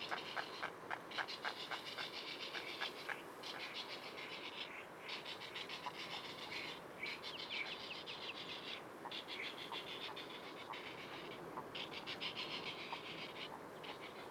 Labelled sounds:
Dimorphic Egret (Egretta dimorpha)
- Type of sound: call